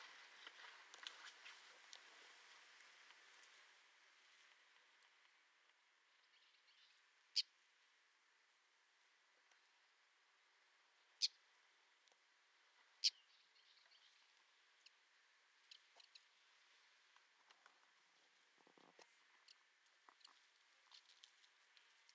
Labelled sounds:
Marmora's Warbler (Curruca sarda)